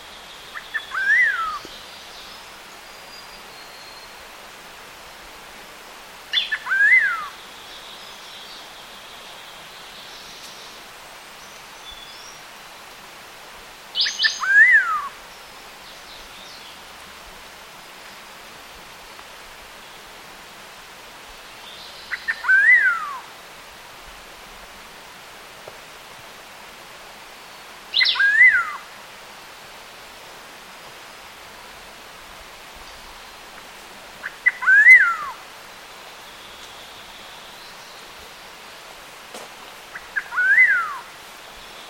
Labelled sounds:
Great Parrotbill (Conostoma aemodium)
- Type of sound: song
- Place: Longcanggou, Yingjing, Sichuan, China
- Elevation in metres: 1800
- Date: 2015-06-10 11:30